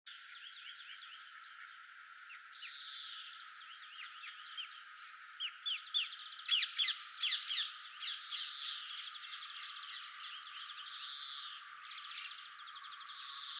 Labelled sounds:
Rose-ringed Parakeet (Psittacula krameri)
- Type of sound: flight call
- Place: parque del alamillo, sevilla, andalucía, Spain
- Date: 2015-04-06
- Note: Urban park with natural vegetation and two lagoons. Un parque periurbano con gran cantidad de vegetación autóptona y dos lagunas